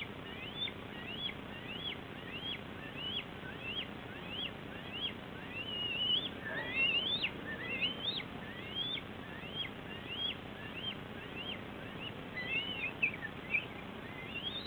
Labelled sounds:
Crested Honey Buzzard (Pernis ptilorhynchus)
- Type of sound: begging call